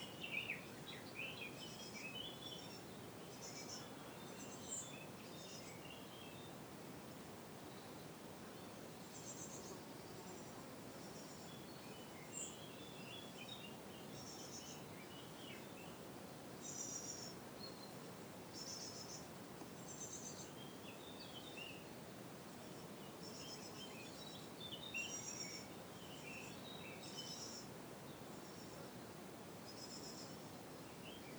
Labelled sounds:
Great Tit (Parus major)
- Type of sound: begging call